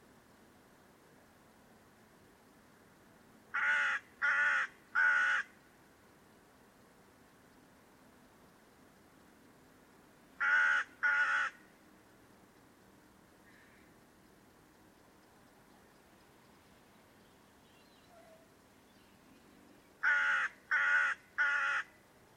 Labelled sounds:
Hooded Crow (Corvus cornix)
- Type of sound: call